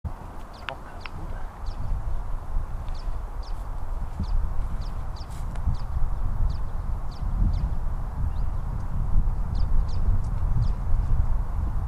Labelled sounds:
Common Waxbill (Estrilda astrild)
- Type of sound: call, flight call
- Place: parque del alamillo, sevilla, andalucía, Spain
- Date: 2014-11-10
- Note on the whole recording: A group in a reed. Great park with natural vegetation and a lake. Un grupo en un carrizal, estos pajarillos suelen andar siempre en la misma zona. Un gran parque periurbano con vegetación autóptona y dos lagunas